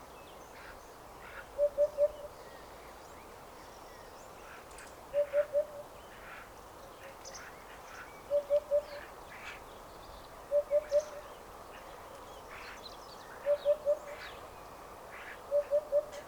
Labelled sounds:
Eurasian Hoopoe (Upupa epops)
- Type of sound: song